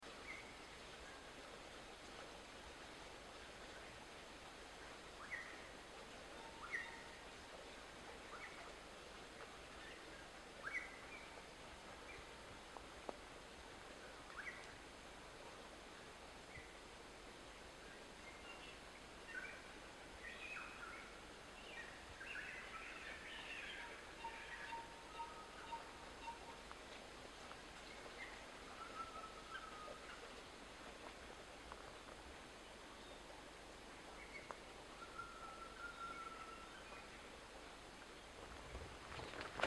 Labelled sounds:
New Zealand Kaka (Nestor meridionalis)
- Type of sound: call
- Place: Nelson Lakes National Park, Tasman District, Tasman, New Zealand
- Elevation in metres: 650
- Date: 2014-09-26 16:30
- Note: Calls from unseen birds during rain in a forest. I am fairly sure that several species are calling and that one of them is a New Zealand Bellbird. I'm not confident on what the other(s) might be. Originally posted as a mystery until identified as Kaka by a xeno canto contributor